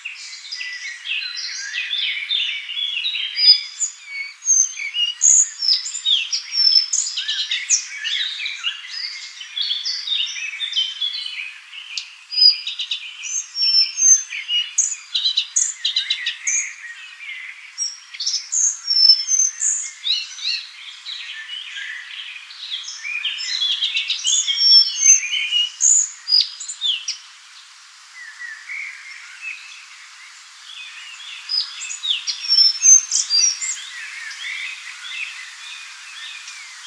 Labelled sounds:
Collared Flycatcher (Ficedula albicollis)
- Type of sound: song